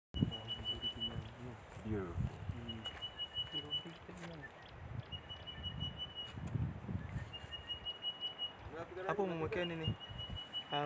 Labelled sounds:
Orange-breasted Bushshrike (Chlorophoneus sulfureopectus)
- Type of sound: song
- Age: adult
- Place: Arusha National Park, Arusha, Tanzania
- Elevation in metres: 1600
- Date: 2020-02-07 13:47
- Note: bird calling in between branches